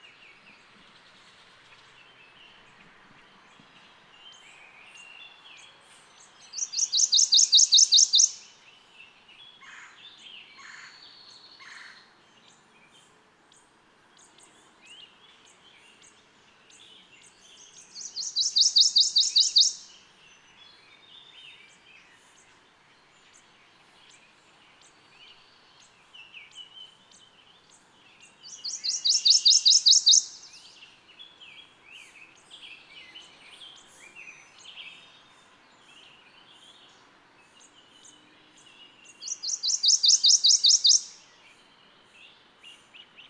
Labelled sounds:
Prothonotary Warbler (Protonotaria citrea)